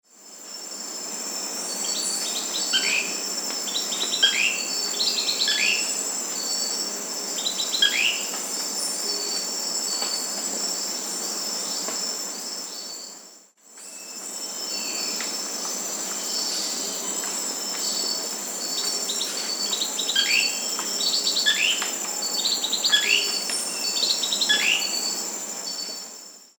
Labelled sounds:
Blue-crowned Manakin (Lepidothrix coronata)
- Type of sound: call, song
- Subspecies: minuscula
- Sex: male
- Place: Esmeraldas: Playa de Oro, village and vicinity, Río Santiago, Ecuador
- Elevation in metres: 80
- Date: 1997-11-26
- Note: Moore et al. 2013: Bird Sounds of Ecuador DVD Interval shortened, edited